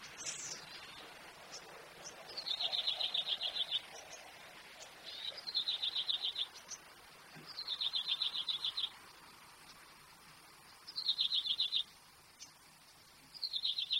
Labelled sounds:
Yellow-bellied Prinia (Prinia flaviventris)
- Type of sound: call, song
- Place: Rafflesia Information Centre, Crocker Range, Sabah, Borneo, Malaysia
- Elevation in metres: 1400
- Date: 2015-04-06 11:30